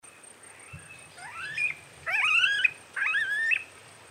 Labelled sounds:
Smooth-billed Ani (Crotophaga ani)
- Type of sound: song
- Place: Ferreira Gomes, Amapá, Brazil
- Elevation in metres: 70
- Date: 2017-06-23 10:00